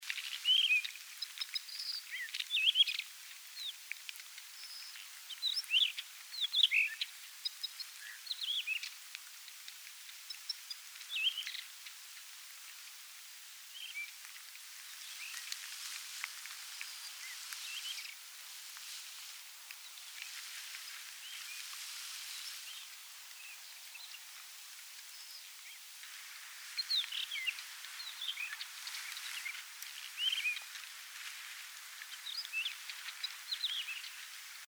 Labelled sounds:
Finsch's Wheatear (Oenanthe finschii)
- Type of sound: song
- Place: Qobustan, Baku, Azerbaijan
- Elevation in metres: 140
- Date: 2022-03-05 09:30